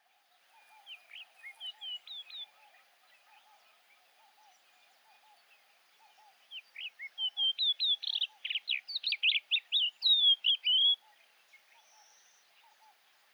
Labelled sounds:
Crested Lark (Galerida cristata)
- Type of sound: song
- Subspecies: senegallensis
- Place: Lagune de Somone, Thiès, Senegal
- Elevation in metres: 0
- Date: 2017-10-10 07:00